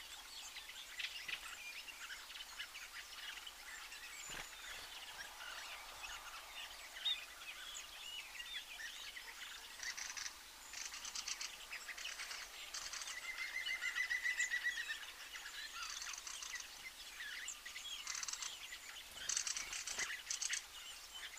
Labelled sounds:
Redwing (Turdus iliacus)